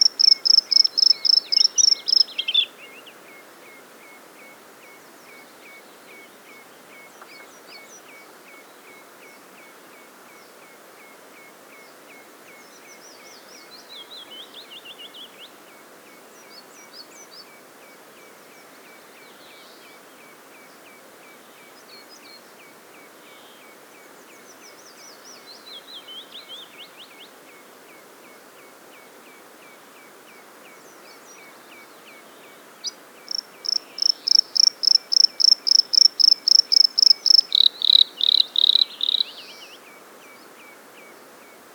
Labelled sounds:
Bluethroat (Luscinia svecica)
- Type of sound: song